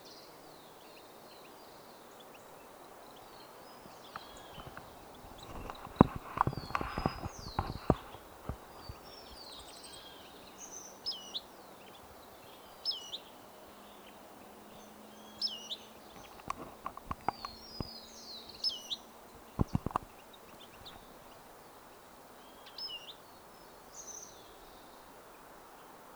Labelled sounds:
European Goldfinch (Carduelis carduelis)